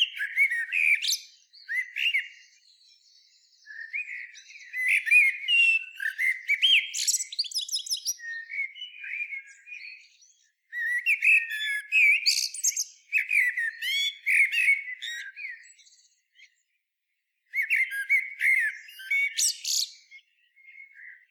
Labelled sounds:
Common Blackbird (Turdus merula)
- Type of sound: song